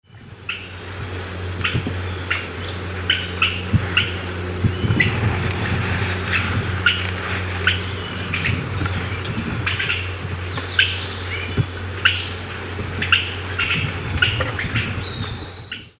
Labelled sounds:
Western Fire-eye (Pyriglena maura)
- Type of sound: call
- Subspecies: castanoptera
- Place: Napo: km 11.6 Narupa-Loreto road, Ecuador
- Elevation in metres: 1350
- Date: 1995-11-24 09:25